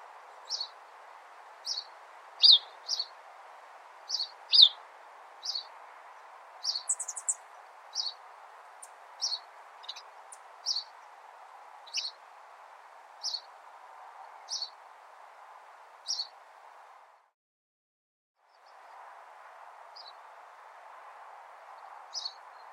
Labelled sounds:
House Sparrow (Passer domesticus)
- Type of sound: song